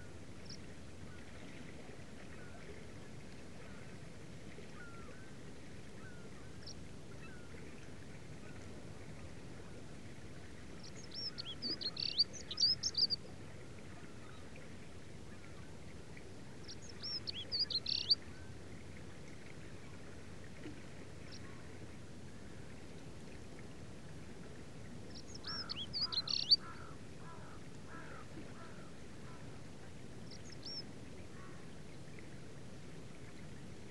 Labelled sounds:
Dunnock (Prunella modularis)
- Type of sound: song